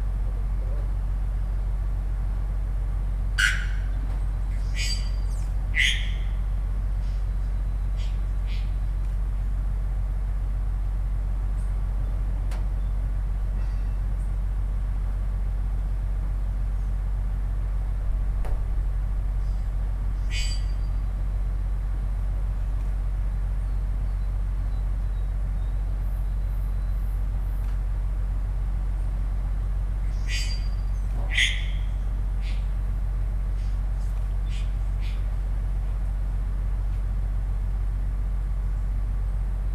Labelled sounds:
Three-wattled Bellbird (Procnias tricarunculatus)
- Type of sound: song